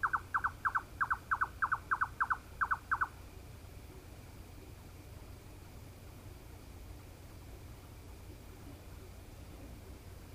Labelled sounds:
Red-necked Nightjar (Caprimulgus ruficollis)